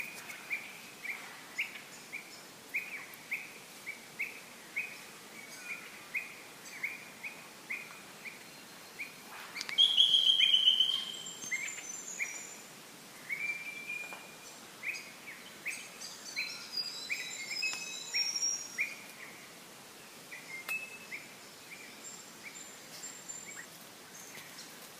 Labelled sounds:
Crested Shriketit (Falcunculus frontatus)
- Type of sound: call
- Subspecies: frontatus
- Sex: female, male
- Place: Bellawongarah, NSW, Australia
- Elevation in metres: 420
- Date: 2014-01-04 07:30
- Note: Pair with begging juvenile, giving repeated single notes. Wet sclerophyll forest. Call amplified by 12.6 dB in Audacity, as call in real life is quite soft